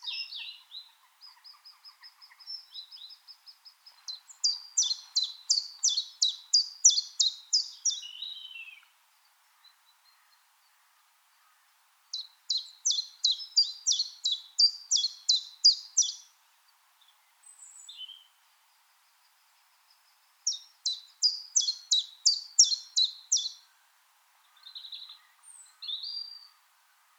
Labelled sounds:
Common Chiffchaff (Phylloscopus collybita)
- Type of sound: song